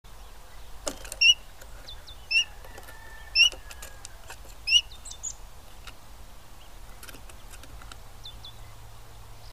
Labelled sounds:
Black-winged Kite (Elanus caeruleus)
- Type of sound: call, flight call
- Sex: female, male
- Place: espartinas, sevilla, andalucía, Spain
- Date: 2017-01-13
- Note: Grabación realizada en una finca de olivar avandonada con una gran población de roedores. Esta zona se encuentra muy cerca del pueblo y la gente va allí a pasear y sacar sus mascotas. los audios se han extraído colocando grabadoras en sus atalayas de cortejo donde la pareja copula y el macho ofrece presas a la hembra